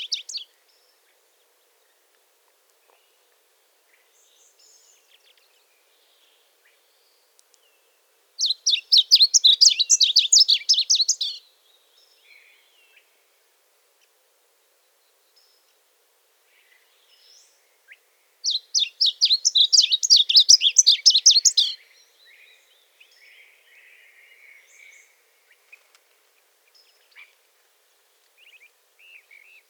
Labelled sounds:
Varied Bunting (Passerina versicolor)
- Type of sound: song